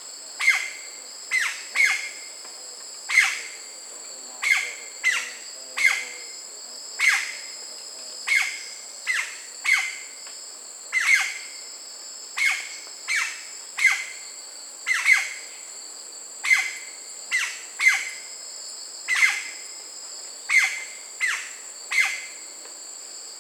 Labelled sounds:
White-bellied Woodpecker (Dryocopus javensis)
- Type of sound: call